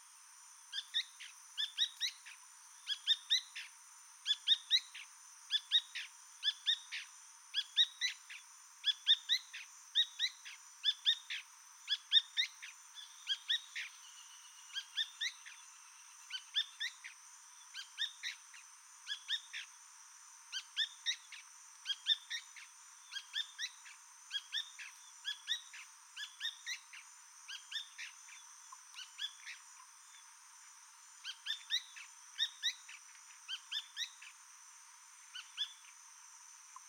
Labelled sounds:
Rufous-breasted Spinetail (Synallaxis erythrothorax)
- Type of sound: song